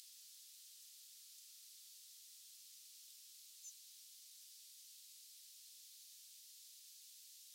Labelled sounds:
Spotted Flycatcher (Muscicapa striata)
- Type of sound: nocturnal flight call
- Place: North Norfolk District (near Northrepps), Norfolk, England, United Kingdom
- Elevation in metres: 50
- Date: 2020-05-08 03:00